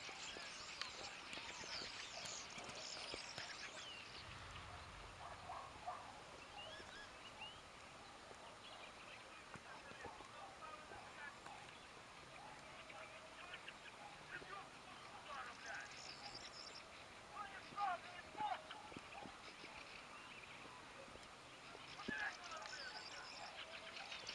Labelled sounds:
Corn Bunting (Emberiza calandra)